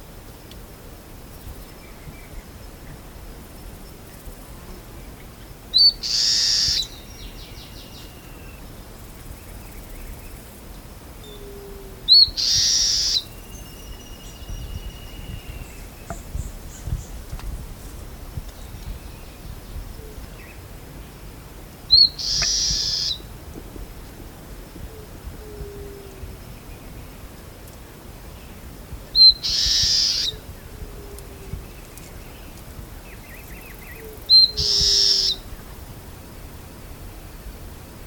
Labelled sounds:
Ochre-rumped Antbird (Drymophila ochropyga)
- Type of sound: song